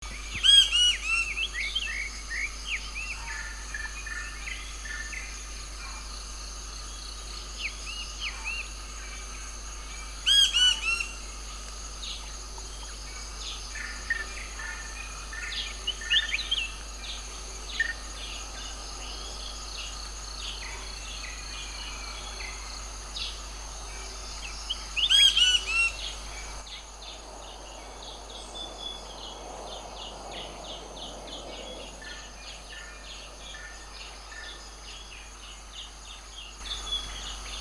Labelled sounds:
Crimson-winged Woodpecker (Picus puniceus)
- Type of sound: call
- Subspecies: observandus
- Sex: male
- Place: Banding Dam area, logging road, Perak, Malaysia
- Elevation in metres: 320
- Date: 2010-07-17 09:40